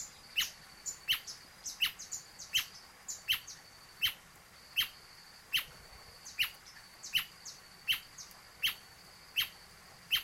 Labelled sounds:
Brasilia Tapaculo (Scytalopus novacapitalis)
- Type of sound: song
- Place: Brazil P. N. Serra da Canastra, Minas Gerais., Brazil
- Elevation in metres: 1387
- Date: 2011-03-01 9:21